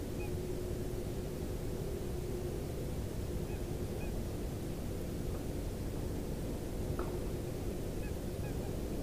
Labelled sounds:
Eurasian Coot (Fulica atra)
- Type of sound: nocturnal flight call
- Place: Roosendaal, Roosendaal, Noord-Brabant, Netherlands
- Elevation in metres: 10
- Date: 2020-04-09 02:00